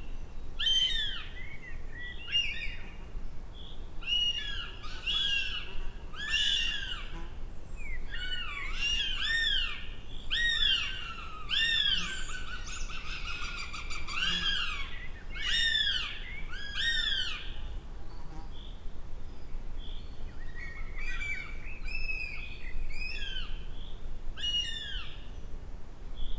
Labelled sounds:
Northern Goshawk (Accipiter gentilis)